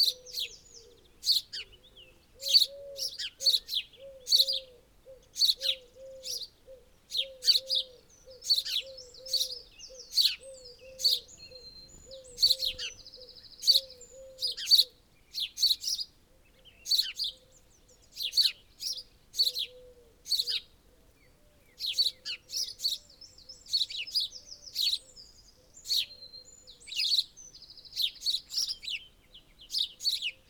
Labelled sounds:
House Sparrow (Passer domesticus)
- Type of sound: call